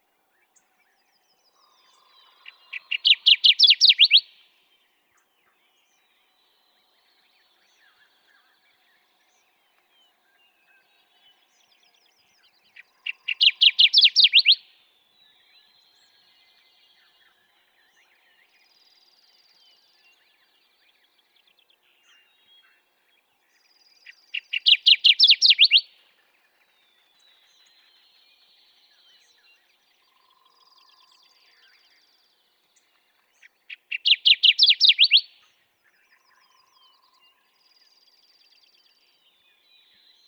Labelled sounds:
Kirtland's Warbler (Setophaga kirtlandii)
- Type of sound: song